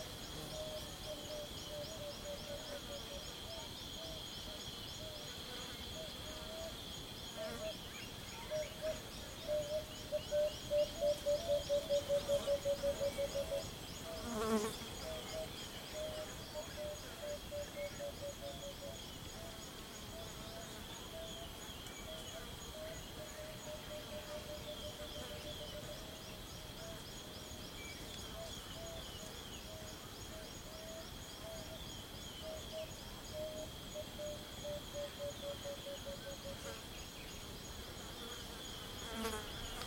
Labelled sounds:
Emerald-spotted Wood Dove (Turtur chalcospilos)
- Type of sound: song